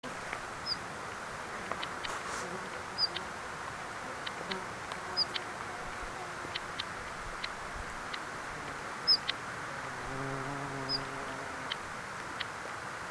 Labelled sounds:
Bluethroat (Luscinia svecica)
- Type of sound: alarm call
- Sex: male
- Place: Momskiy Natsional'nyy Ulus, Sakha Republic, Russian Federation
- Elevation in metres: 1200
- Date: 2021-07-04 16:30